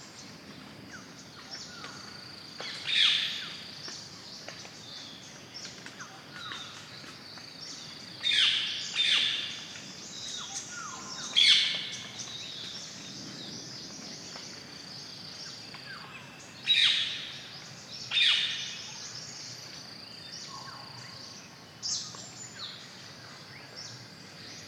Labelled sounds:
Rose-ringed Parakeet (Psittacula krameri)
- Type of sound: call